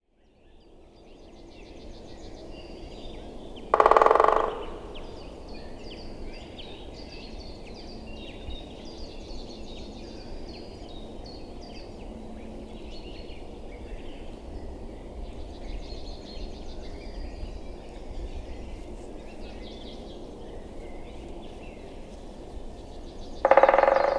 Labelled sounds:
Great Spotted Woodpecker (Dendrocopos major)
- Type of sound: drumming
- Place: Tarnowa Łąka - Fields, leszczyński, Greater Poland Voivodeship, Poland
- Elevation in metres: 80
- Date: 2022-04-19 6:05
- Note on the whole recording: Bird drumming in high canopy of a copse surrounded by fields. No edits. Zoom F3 + Rode NTG5